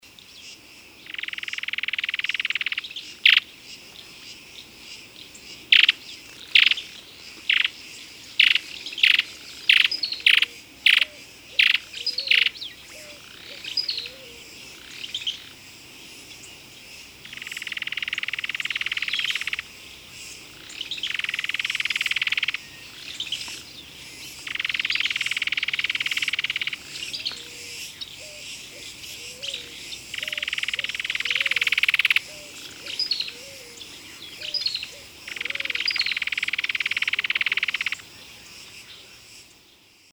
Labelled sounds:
Rusty-backed Antwren (Formicivora rufa)
- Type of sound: call, song
- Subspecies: rufa
- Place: Agua Fria Road, Chapada dos Guimaraes, MT, Brazil
- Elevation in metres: 400
- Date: 2000-08-31 07:36
- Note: Cerrado. This is Call A in our DVD-ROM 'Birds of Brazil'